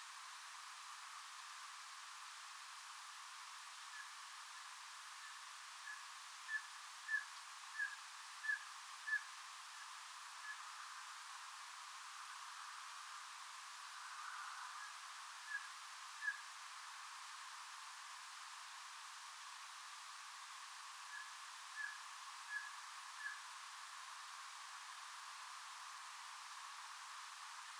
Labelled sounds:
Common Scoter (Melanitta nigra)
- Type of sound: flight call, nocturnal flight call
- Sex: male
- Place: Arrondissement de Caen (near Feuguerolles-Bully), Calvados, Normandie, France
- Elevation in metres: 60
- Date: 2022-03-15 23:30